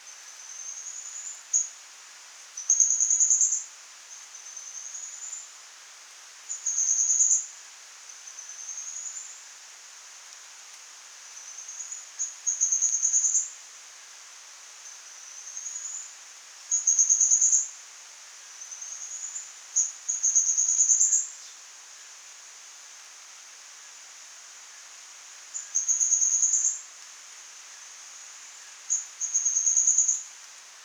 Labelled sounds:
Plain Xenops (Xenops minutus)
- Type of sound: song
- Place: RN Canon del Rio Claro, Colombia
- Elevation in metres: 360
- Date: 2022-07-02 07:21